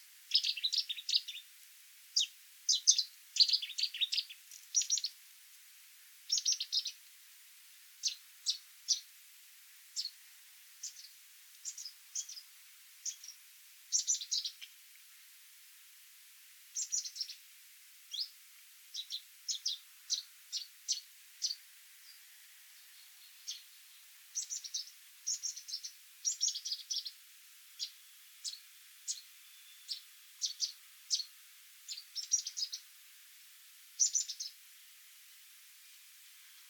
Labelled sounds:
Cetti's Warbler (Cettia cetti)
- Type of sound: song